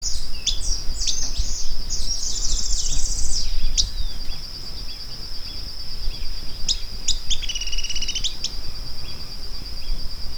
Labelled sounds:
Mottle-cheeked Tyrannulet (Phylloscartes ventralis)
- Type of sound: call, song
- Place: Reserva Biológica do Mato Grande - Arroio Grande, Rio Grande do Sul, Brazil
- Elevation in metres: 10
- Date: 2009-01-25 00:00